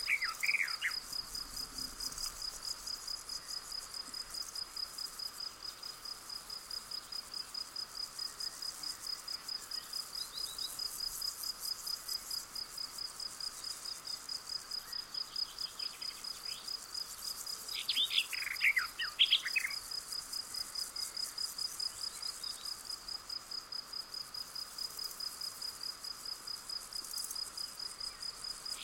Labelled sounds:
Garden Warbler (Sylvia borin)
- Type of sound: song